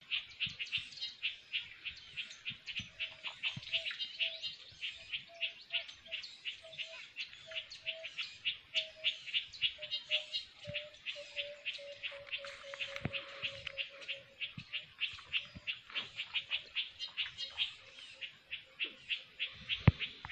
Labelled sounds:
Black-throated Wattle-eye (Platysteira peltata)
- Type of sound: call
- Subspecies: cryptoleuca
- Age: adult
- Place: Mandegee farm, oloitoktok, Kenya
- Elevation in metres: 1500
- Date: 2021-05-07 9:09